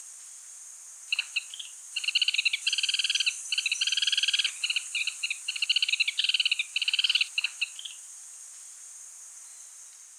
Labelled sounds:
Plain-brown Woodcreeper (Dendrocincla fuliginosa)
- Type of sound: alarm call
- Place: Pipeline road, Gamboa, Panama
- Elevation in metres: 50
- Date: 2023-12-18 10:01